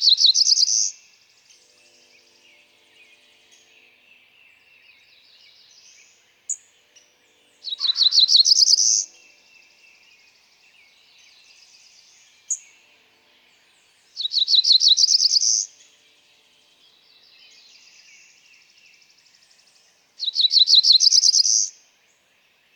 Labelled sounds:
Cerulean Warbler (Setophaga cerulea)